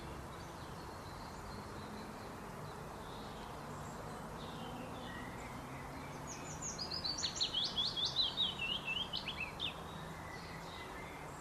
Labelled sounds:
Willow Warbler (Phylloscopus trochilus)
- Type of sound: song